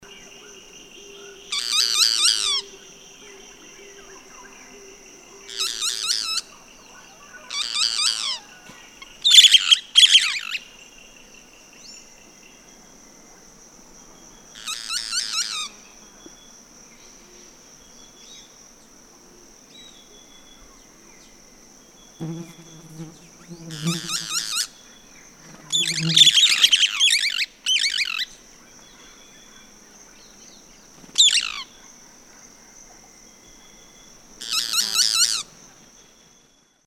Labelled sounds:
Boat-billed Flycatcher (Megarynchus pitangua)
- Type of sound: call, song
- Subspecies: pitangua
- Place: Reserva Natural da Vale - Linhares, Espirito Santo, Brazil
- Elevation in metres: 40
- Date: 2001-01-26 07:46
- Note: Large marsh in humid forest. Two birds in a small tree, directly above the microphone. Song B in duet